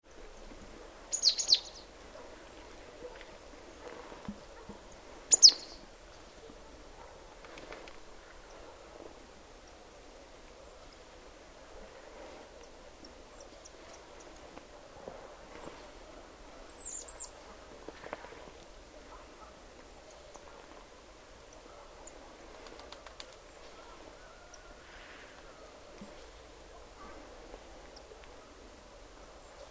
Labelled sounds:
Marsh Tit (Poecile palustris)
- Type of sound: call
- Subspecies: palustris
- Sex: male
- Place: Modlin - Estuary of Narew and Wkra Rivers, Poland
- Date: 2010-03-07
- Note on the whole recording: call of male antagonistic for Treecreeper and in the end Blue tit, in the background can be distinguished soft quiet cal of female